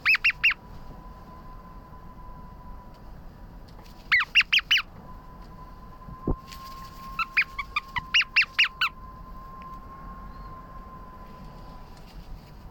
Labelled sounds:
Wilson's Storm Petrel (Oceanites oceanicus)